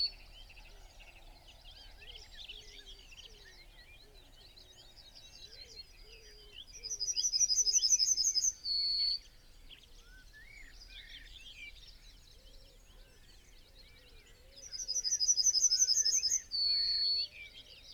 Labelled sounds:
Yellowhammer (Emberiza citrinella)
- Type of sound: song